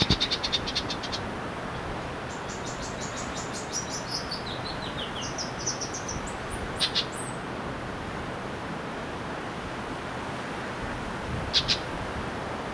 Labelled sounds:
Seychelles Warbler (Acrocephalus sechellensis)
- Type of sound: alarm call
- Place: Cousin Island Special Reserve, Seychelles
- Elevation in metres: 20
- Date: 2022-02-08 13:30